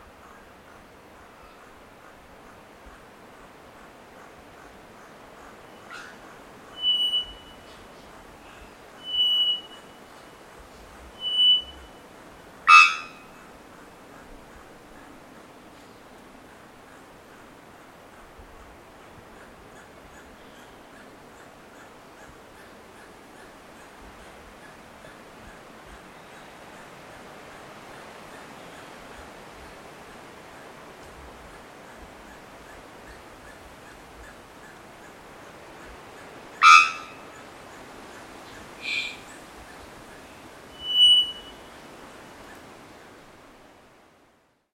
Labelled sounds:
Three-wattled Bellbird (Procnias tricarunculatus)
- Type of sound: song